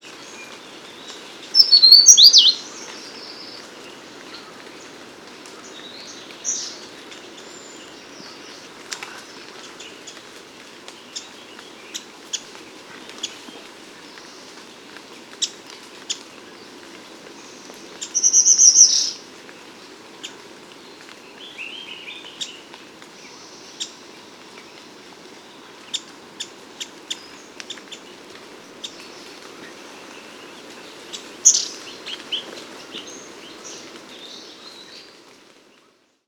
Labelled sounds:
Black-browed Fulvetta (Alcippe grotei)
- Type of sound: call, song
- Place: Mount Lang Bian, Vietnam
- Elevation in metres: 1800
- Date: 2013-01-07 10:43